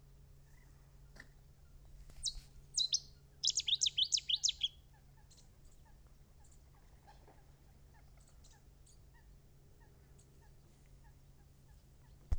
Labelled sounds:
Cetti's Warbler (Cettia cetti)
- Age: adult
- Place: Parc Natural del Delta de l'Ebre (near Camarles), Tarragona, Catalonia, Spain
- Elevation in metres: 0
- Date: 2023-02-16 11:30